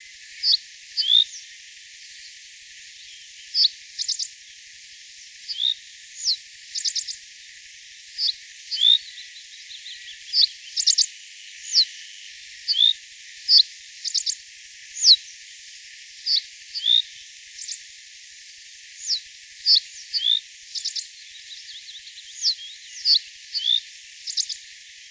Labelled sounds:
Common Reed Bunting (Emberiza schoeniclus)
- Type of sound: song
- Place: Berlin, Berlin, Germany
- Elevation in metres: 50
- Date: 2013-05-01 10:00